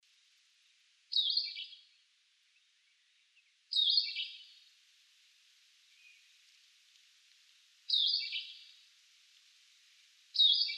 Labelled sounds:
Sulphur-bellied Flycatcher (Myiodynastes luteiventris)
- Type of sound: dawn song
- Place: Cave Creek Canyon, Main Fork, Chiricahua Mountains, Cochise County, Arizona, United States
- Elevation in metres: 1500
- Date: 2015-06-18 04:42
- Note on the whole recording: Individual No 1 recorded on this date